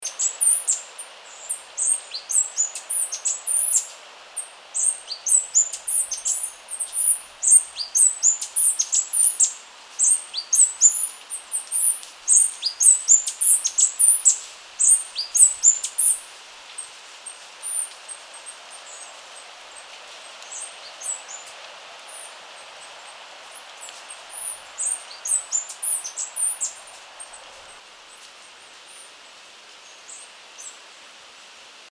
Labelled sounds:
Green-striped Brushfinch (Arremon virenticeps)
- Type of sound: song
- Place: Reserva de la Chara Pinta (Tufted Jay Preserve), Sinaloa, Mexico
- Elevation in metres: 2200
- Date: 2015-04-12 09:16